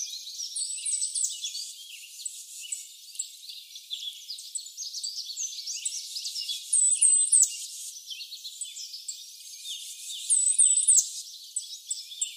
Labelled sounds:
Tufted Titmouse (Baeolophus bicolor)
- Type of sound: song
- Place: 1, Charlotte (near Charlotte), Mecklenburg, North Carolina, United States
- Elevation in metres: 190
- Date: 2013-04-08 09:00